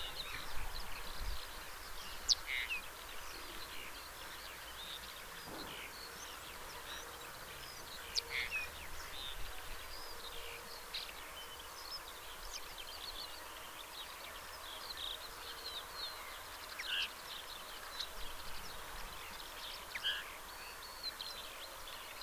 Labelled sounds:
Common Linnet (Linaria cannabina)
- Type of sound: call